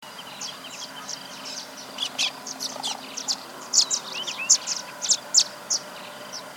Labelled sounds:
Scaly-feathered Weaver (Sporopipes squamifrons)
- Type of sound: call
- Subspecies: squamifrons
- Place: Benfontijn Gamereserve, Lejweleputswa, Free State, South Africa
- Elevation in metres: 1200
- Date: 2013-01-12